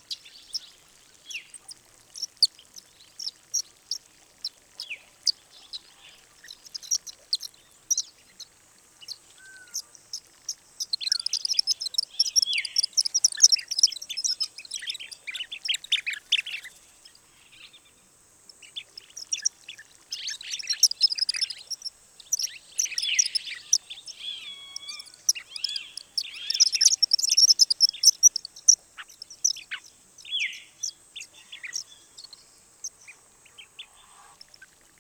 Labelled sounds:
White-rumped Sandpiper (Calidris fuscicollis)
- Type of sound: call